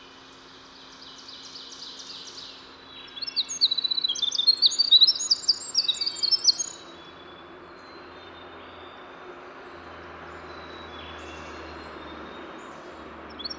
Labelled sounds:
Winter Wren (Troglodytes hiemalis)
- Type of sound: song
- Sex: male
- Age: adult
- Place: Cow Path Lane, Hollis, Hillsborough County, New Hampshire, United States
- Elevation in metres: 90
- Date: 2021-05-03 05:45